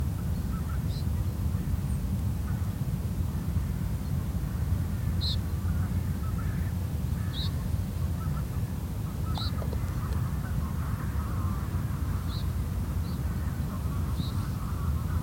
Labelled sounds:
Common Reed Bunting (Emberiza schoeniclus)
- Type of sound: flight call
- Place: Kalmthout, Antwerpen, Vlaanderen, Belgium
- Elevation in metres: 20
- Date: 2020-10-09 02:00